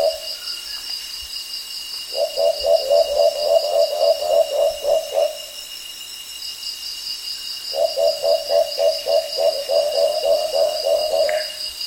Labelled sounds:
Alor Boobook (Ninox plesseni)
- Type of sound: song